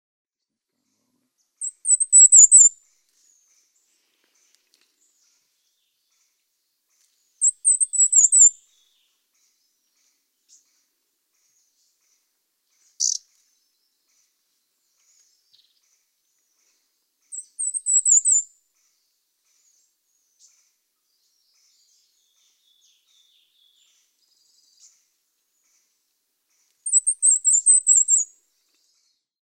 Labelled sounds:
Chestnut-crowned Warbler (Phylloscopus castaniceps)
- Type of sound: call, song
- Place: Eagle Nest, Bompu camp area, Arrunachal Pradesh, India
- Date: 2018-03-31 14:00